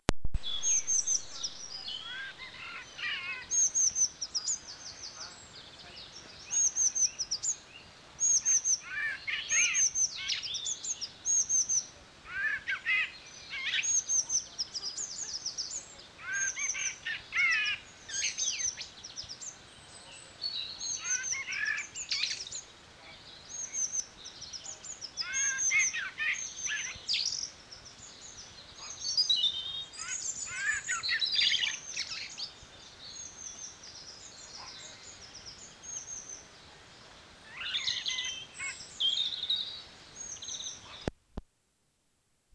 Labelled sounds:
Common Blackbird (Turdus merula)
- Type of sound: song
- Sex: male
- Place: Terminus (near Pantymwyn), Sir y Fflint, Wales, United Kingdom
- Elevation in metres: 220
- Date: 1999-04-04 18:00
- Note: Slight high pass filter to remove recorder hum. Gardens, singing from a sapling about 20 feet high. Although this was a male and singing it was still in brown JUVENILE plumage. The photographs show it to have pointed juvenile tail feathers